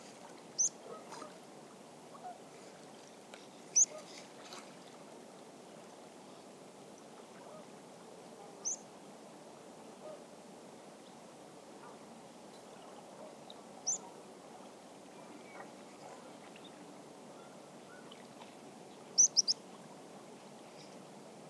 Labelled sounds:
European Rock Pipit (Anthus petrosus)
- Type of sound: flight call
- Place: Gubbanäsan, Varberg Municipality, Hallands län, Sweden
- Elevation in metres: 10
- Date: 2018-07-31 06:30